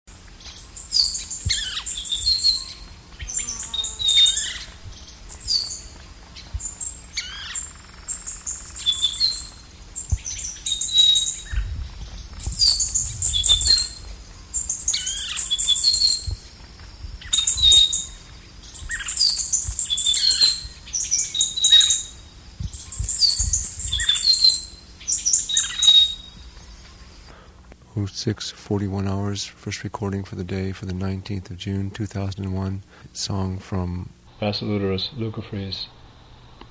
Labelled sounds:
White-striped Warbler (Myiothlypis leucophrys)
- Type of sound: song
- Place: en route to Hyacinth Cliffs, Piaui, Brazil
- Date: 2001-06-19 6:41